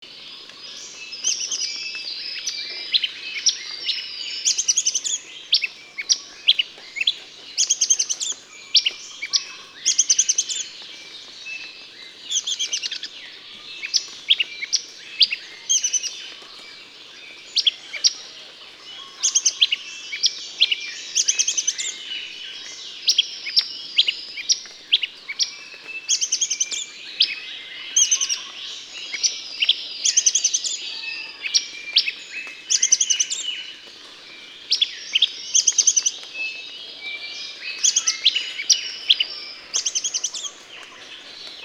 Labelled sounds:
Dusky Myzomela (Myzomela obscura)
- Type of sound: song
- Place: Kingfisher Park, Julatten Atherton Tableland Qld, Australia
- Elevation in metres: 420
- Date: 2011-11-09 04:30
- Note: in garden